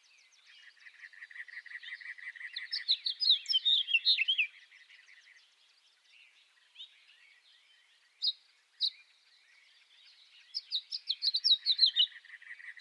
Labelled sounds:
House Finch (Haemorhous mexicanus)